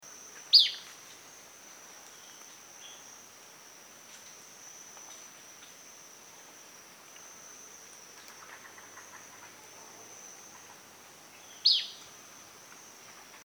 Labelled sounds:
Tawny-chested Flycatcher (Aphanotriccus capitalis)
- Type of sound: call
- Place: Rancho Naturalista, Cartago, Costa Rica
- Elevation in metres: 950
- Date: 2019-02-17